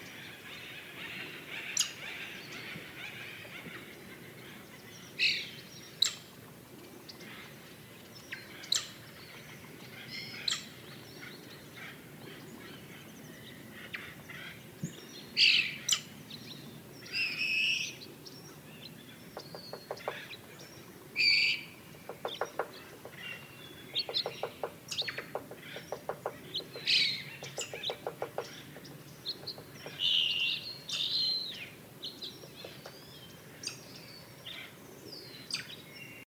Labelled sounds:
Lewis's Woodpecker (Melanerpes lewis)
- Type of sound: call